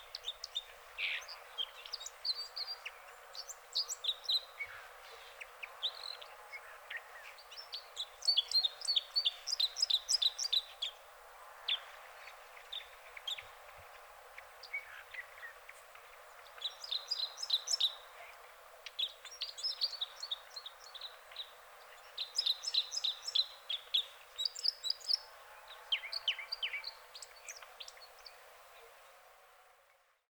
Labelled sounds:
Red Crossbill (Loxia curvirostra)
- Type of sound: song